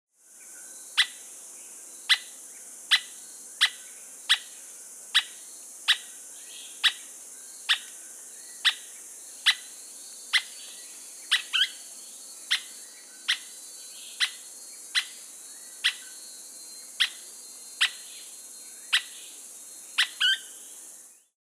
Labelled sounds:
White-eyed Foliage-gleaner (Automolus leucophthalmus)
- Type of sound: call
- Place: Intervales State Park. Residential area, Brazil
- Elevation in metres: 850
- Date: 2013-12-26 14:30
- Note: Near the nest, food in its beak (amphibious)